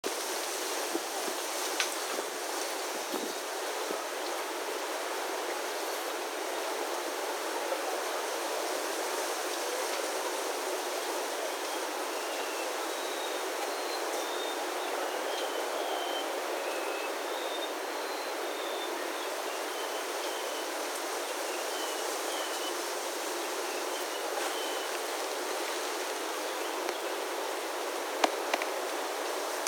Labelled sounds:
Golden-bellied Gerygone (Gerygone sulphurea)
- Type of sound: song
- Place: King Project, Phetchaburi, Thailand
- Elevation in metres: 0
- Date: 2019-01-04 09:30